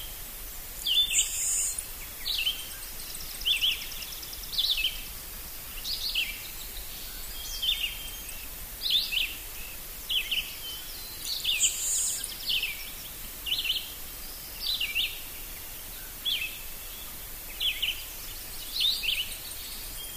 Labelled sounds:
Red-eyed Vireo (Vireo olivaceus)
- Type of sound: song